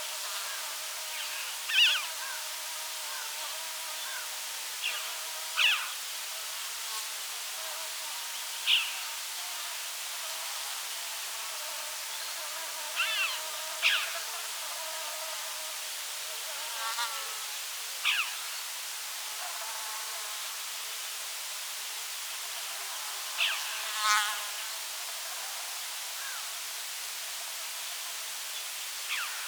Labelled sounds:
Red-billed Chough (Pyrrhocorax pyrrhocorax)